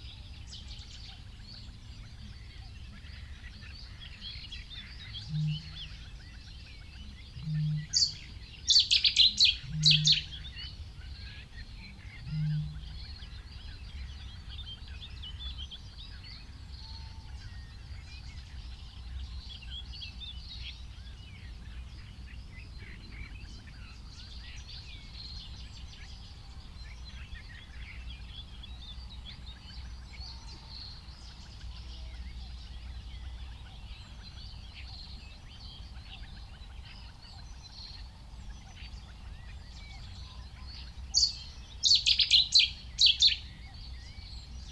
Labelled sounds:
Eurasian Bittern (Botaurus stellaris)
- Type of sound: song